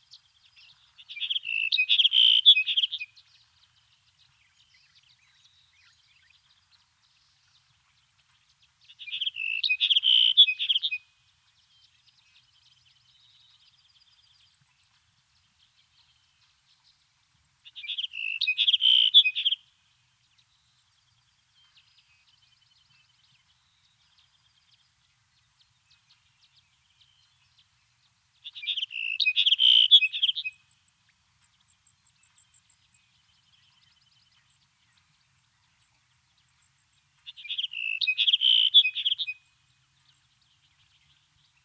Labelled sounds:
Sagebrush Sparrow (Artemisiospiza nevadensis)